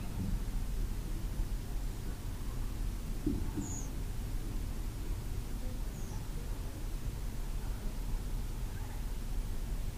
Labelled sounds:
Redwing (Turdus iliacus)
- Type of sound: nocturnal flight call
- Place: Nieuwvliet, Sluis, Zeeland, Netherlands
- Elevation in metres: 0
- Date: 2021-10-23 20:30